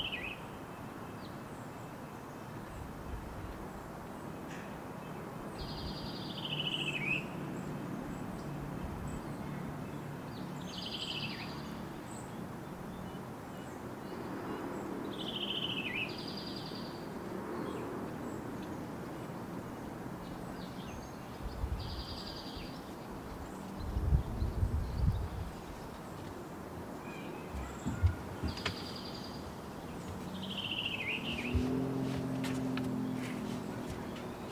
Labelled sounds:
Purple Finch (Haemorhous purpureus)
- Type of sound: song